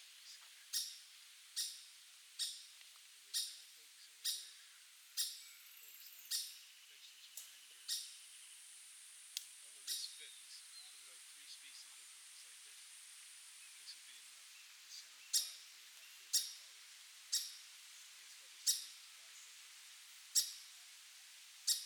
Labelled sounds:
Streaked Flycatcher (Myiodynastes maculatus)
- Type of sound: call